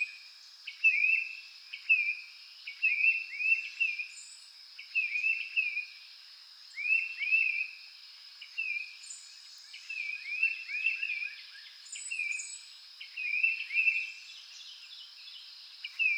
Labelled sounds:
Tufted Titmouse (Baeolophus bicolor)